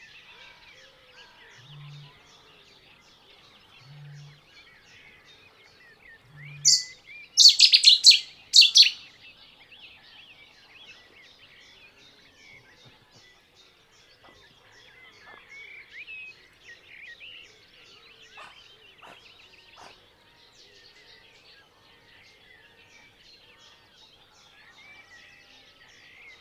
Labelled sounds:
Cetti's Warbler (Cettia cetti)
- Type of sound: song
- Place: Westhay Moor, Somerset, England, United Kingdom
- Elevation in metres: 0
- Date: 2020-05-17 05:28